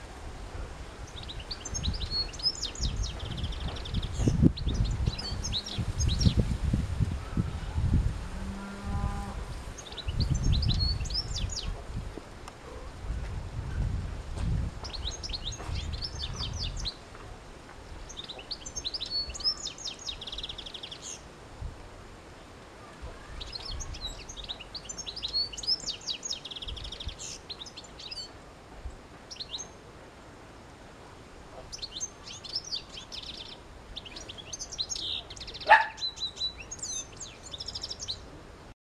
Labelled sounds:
European Goldfinch (Carduelis carduelis)
- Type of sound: song